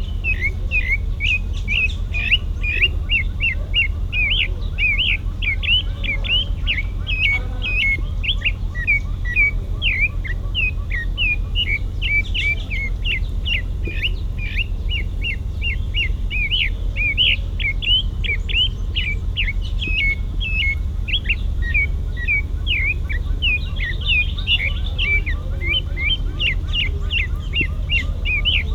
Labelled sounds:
African Thrush (Turdus pelios)
- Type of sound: song